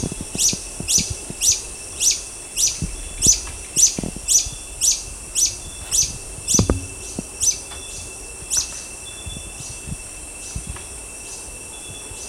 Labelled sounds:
Long-billed Hermit (Phaethornis longirostris)
- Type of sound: song